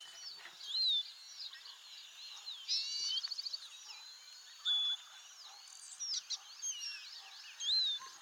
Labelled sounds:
Lesser Goldfinch (Spinus psaltria)
- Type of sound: flight call
- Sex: male
- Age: adult
- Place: Reyes Etla, Reyes Etla, Oaxaca, Mexico
- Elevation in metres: 1600
- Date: 2021-06-24 08:00